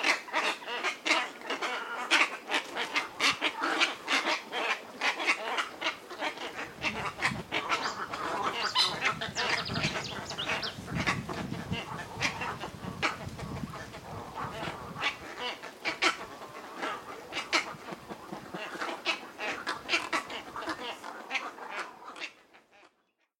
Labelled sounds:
Western Cattle Egret (Bubulcus ibis)
- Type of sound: call